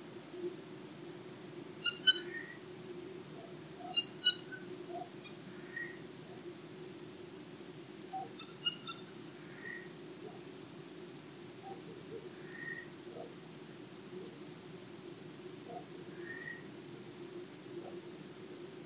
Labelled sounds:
Common Moorhen (Gallinula chloropus)
- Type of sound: call